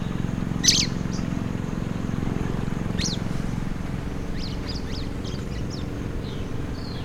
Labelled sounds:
Orange-fronted Yellow Finch (Sicalis columbiana)
- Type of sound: call
- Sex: male
- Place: Manaus, Amazonas, Brazil
- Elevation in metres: 60
- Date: 2016-10-19 07:00